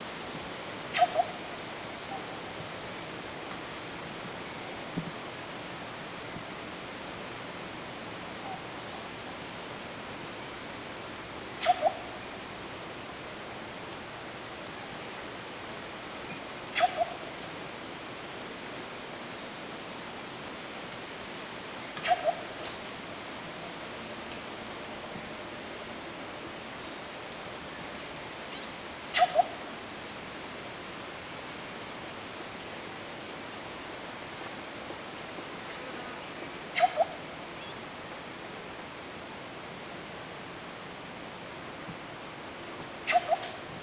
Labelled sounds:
Philippine Coucal (Centropus viridis)
- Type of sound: call
- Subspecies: viridis
- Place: Subic Bay Freeport Zone, Bataan, Central Luzon, Philippines
- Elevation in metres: 160
- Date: 2014-02-03 07:00
- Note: Zoom H2n (LoCut, 24/96) Audacity (Highpass filter set at 500Hz/6dB ; amplification with peak at -6dB)